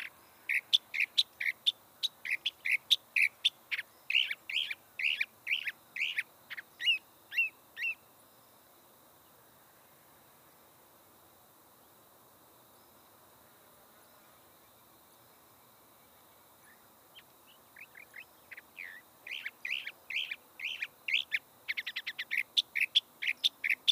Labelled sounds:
California Thrasher (Toxostoma redivivum)
- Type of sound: song